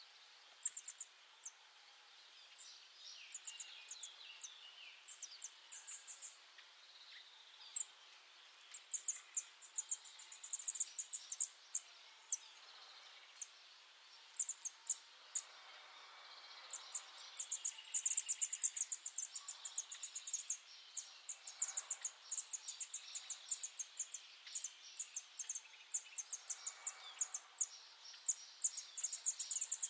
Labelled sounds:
Goldcrest (Regulus regulus)
- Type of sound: call
- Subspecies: inermis
- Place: Laje, Pico, Açores, Portugal
- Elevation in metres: 120
- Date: 2018-05-09 10:00